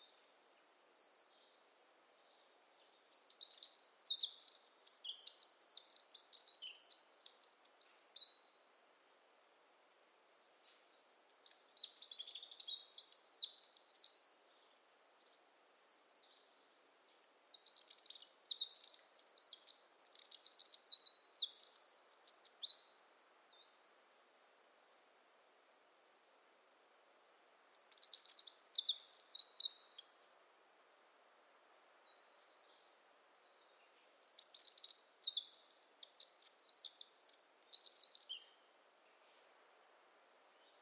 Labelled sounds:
Eurasian Wren (Troglodytes troglodytes)
- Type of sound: song